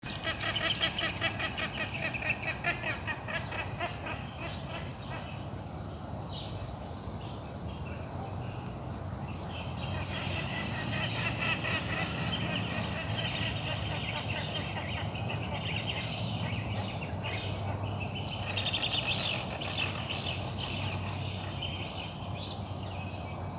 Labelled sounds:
Raja Shelduck (Radjah radjah)
- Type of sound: call
- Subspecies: rufitergum
- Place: Nightcliff, Darwin Municipality, Northern Territory, Australia
- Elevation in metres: 10
- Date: 2021-09-05 07:52